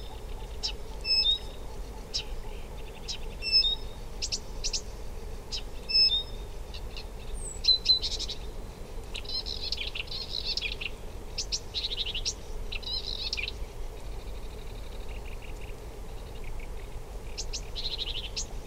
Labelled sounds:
Blyth's Reed Warbler (Acrocephalus dumetorum)